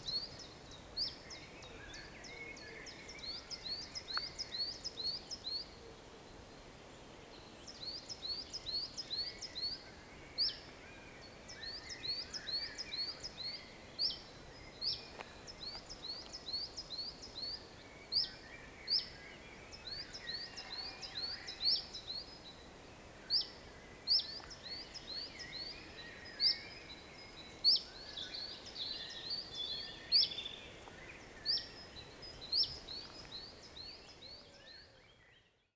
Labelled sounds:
Common Chiffchaff (Phylloscopus collybita)